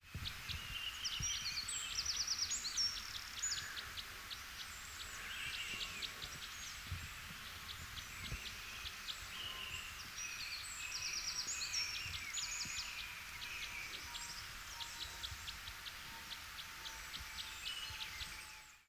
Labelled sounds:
Red Crossbill (Loxia curvirostra)
- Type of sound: call, flight call
- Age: adult
- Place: Arrondissement de Bonneville (near Cordon), Haute-Savoie, Auvergne-Rhône-Alpes, France
- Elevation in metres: 900
- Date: 2024-03-12 10:00